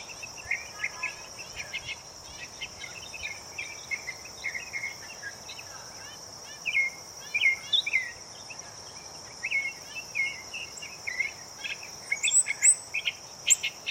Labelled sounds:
Northern Mockingbird (Mimus polyglottos)
- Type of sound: song